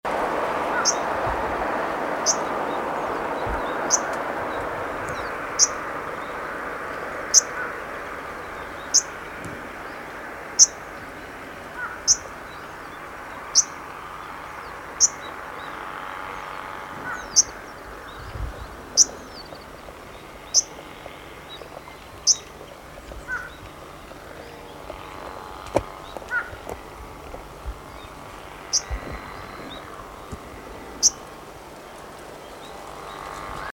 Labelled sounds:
Arctic Warbler (Phylloscopus borealis)
- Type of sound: call
- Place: Iriomotejima, Ryukyu Islands, Japan
- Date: 2002-01-02